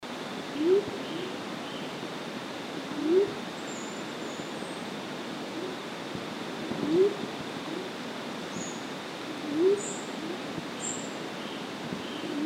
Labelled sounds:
Red-eared Fruit Dove (Ptilinopus fischeri)
- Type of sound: song
- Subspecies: centralis
- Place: Wolo, Kolaka Regency, South East Sulawesi, Indonesia
- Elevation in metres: 2100
- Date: 2018-09-19 11:52